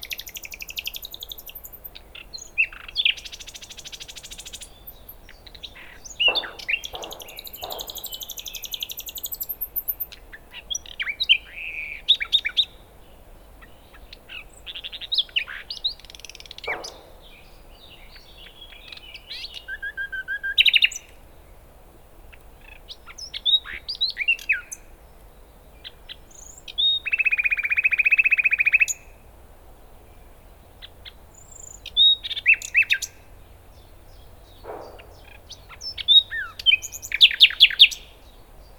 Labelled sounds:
Common Nightingale (Luscinia megarhynchos)
- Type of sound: song